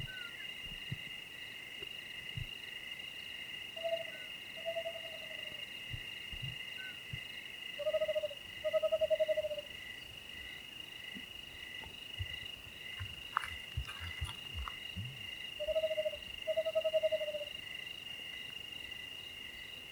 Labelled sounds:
Western Screech Owl (Megascops kennicottii)